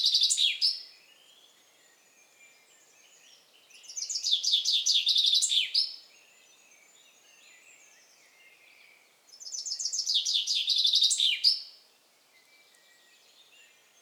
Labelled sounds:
Common Chaffinch (Fringilla coelebs)